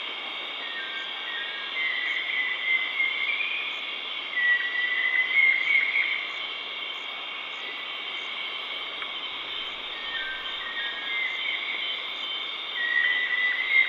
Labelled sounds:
Hook-billed Kingfisher (Melidora macrorrhina)
- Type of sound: song